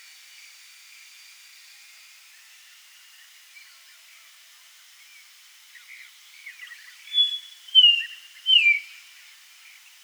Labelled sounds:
Black-winged Cuckooshrike (Lalage melaschistos)
- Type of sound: song